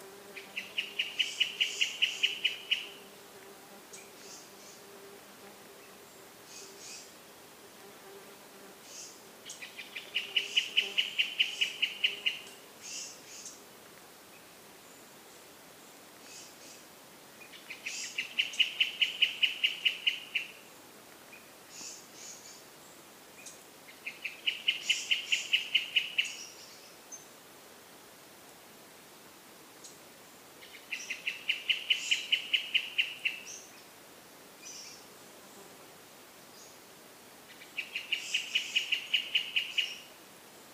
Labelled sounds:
White-collared Foliage-gleaner (Anabazenops fuscus)
- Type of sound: call
- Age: adult
- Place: São José dos Campos, São Paulo, Brazil
- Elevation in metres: 900
- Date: 2022-07-24 16:59